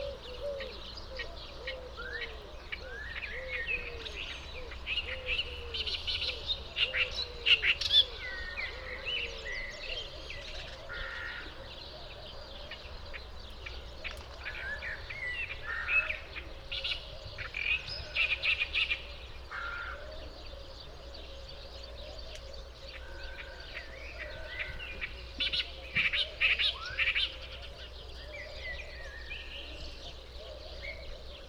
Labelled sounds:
Clamorous Reed Warbler (Acrocephalus stentoreus)
- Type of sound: song